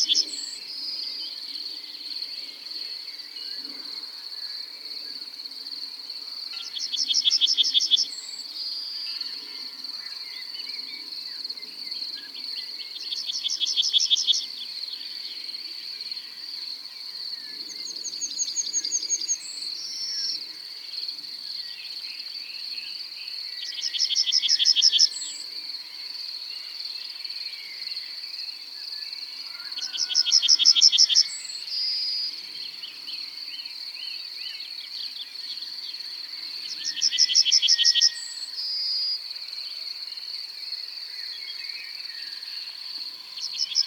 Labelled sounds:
Yellowhammer (Emberiza citrinella)
- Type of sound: song